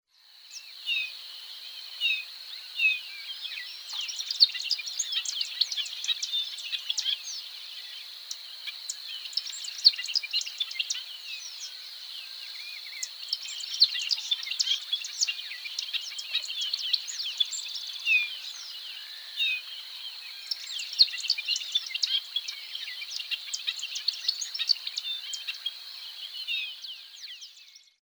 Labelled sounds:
Golden-rumped Euphonia (Chlorophonia cyanocephala)
- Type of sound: call, song, calls
- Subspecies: pelzelni
- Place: Napo: 'Cabañas San Isidro', 1-2 km SW Cosanga, Ecuador
- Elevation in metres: 2050